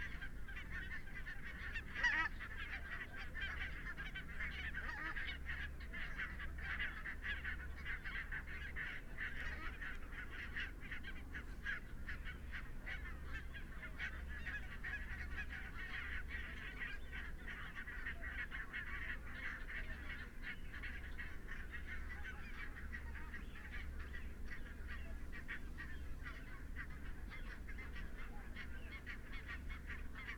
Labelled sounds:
Barnacle Goose (Branta leucopsis)